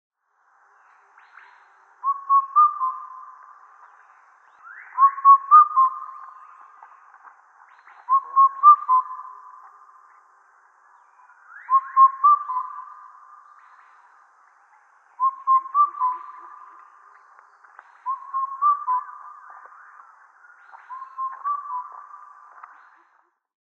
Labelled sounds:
Indian Cuckoo (Cuculus micropterus)
- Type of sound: song
- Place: Road to Chidya Tapu, South Andaman County, Andaman and Nicobar Islands, India
- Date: 2017-04-25 6:30